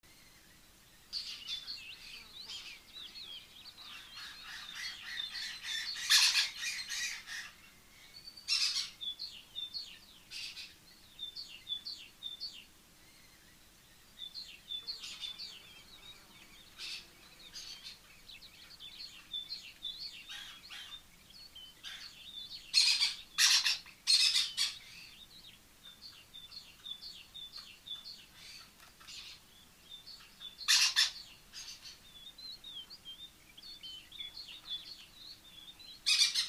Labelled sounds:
Lesser Kestrel (Falco naumanni)
- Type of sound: call, flight call
- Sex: female, male
- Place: la lantejuela, sevilla, andalucía, Spain
- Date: 2016-03-17
- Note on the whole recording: parte 8 de 15. Grabación realizada en una sala de un cortijo semiderrumbado en la que al menos se están disputando 4 huecos donde criar. En este momento las parejas se acaban de formar y se están haciendo con los sitios de nidificación, por lo cual hay frecuentes peleas. También se escuchan ceremonias de cortejo y cópulas. Una pareja de abubillas también ronda la zona, y algunas grajillas, éstas últimas desacostumbradamente silentes. La zona de la Lantejuela cuenta con bastantes cortijos en ruinas rodeados de olivar de secano y trigales que son un importante reducto para estos falcónidos